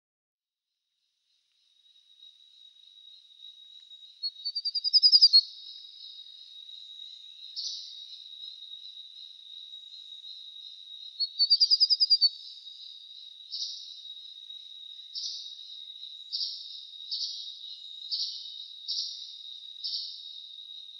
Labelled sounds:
Little Pied Flycatcher (Ficedula westermanni)
- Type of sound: song
- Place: Telecom loop. Fraser's Hill (Bukit Fraser), Pahang, Malaysia
- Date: 2014-05-25 09:00